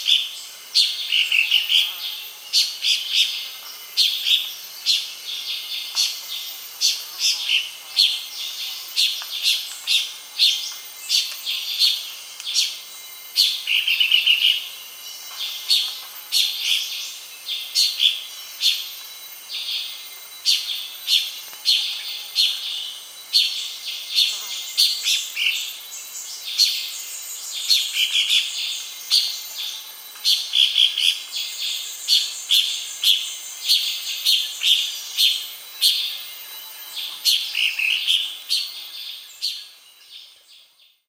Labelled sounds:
Abbott's Babbler (Malacocincla abbotti)
- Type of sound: call